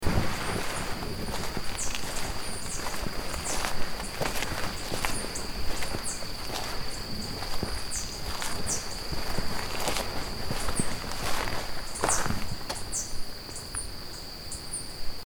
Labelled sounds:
Fulvous-headed Brushfinch (Atlapetes fulviceps)
- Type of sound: call
- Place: Abajo de Aguada del Tigre, PN Calilegua, Jujuy, Argentina
- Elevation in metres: 1300
- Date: 2013-01-25